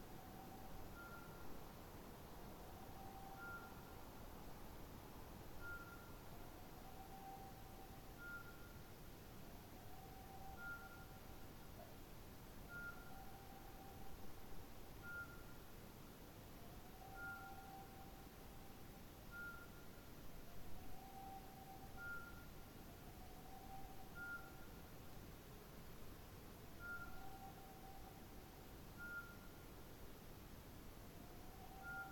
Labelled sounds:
Eurasian Pygmy Owl (Glaucidium passerinum)
- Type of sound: song